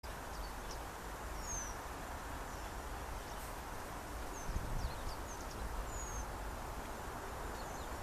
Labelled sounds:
Eurasian Penduline Tit (Remiz pendulinus)
- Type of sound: call
- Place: Plaiaundi, Irun, Gipuzkoa, Euskadi, Spain
- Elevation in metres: 0
- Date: 2021-03-04 17:15